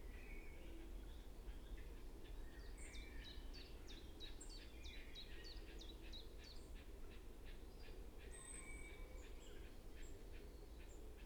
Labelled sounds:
Eurasian Blackcap (Sylvia atricapilla)
- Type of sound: song